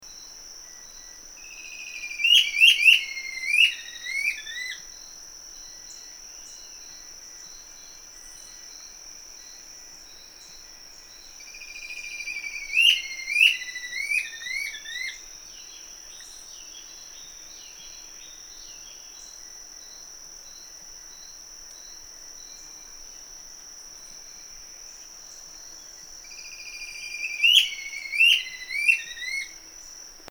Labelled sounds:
Brown-billed Scythebill (Campylorhamphus pusillus)
- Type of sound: song
- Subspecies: pusillus
- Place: Santa Cecilia track, above Paquisha, Zamora-Chinchipe, Ecuador
- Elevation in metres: 1530
- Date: 2011-08-08 15:00
- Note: natural vocalization; a few songs from a bird that was part of a large mixed flock